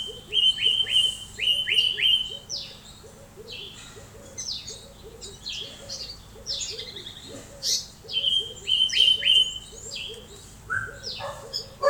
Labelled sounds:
African Paradise Flycatcher (Terpsiphone viridis)